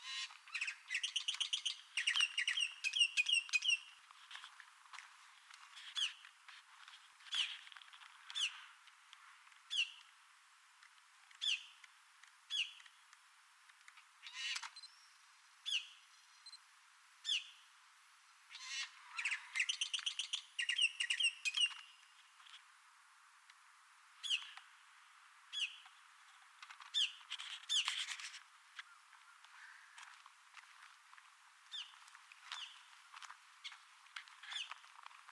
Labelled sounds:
Colombian Mountain Grackle (Macroagelaius subalaris)
- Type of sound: song
- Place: Soata (Reserva de Aves para Amazilia castaneiventris y Macroagelaius), Colombia
- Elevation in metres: 2400
- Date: 2012-06-12 09:00